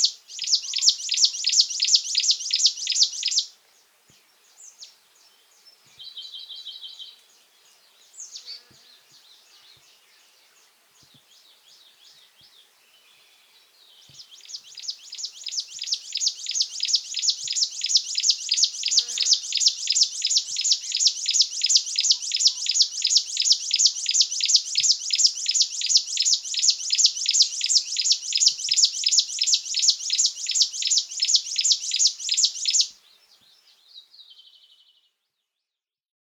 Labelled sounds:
Chinese Leaf Warbler (Phylloscopus yunnanensis)
- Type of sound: song